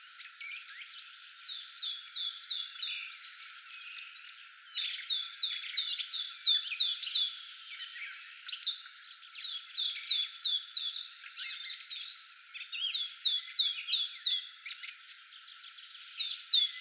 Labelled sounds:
Great Tit (Parus major)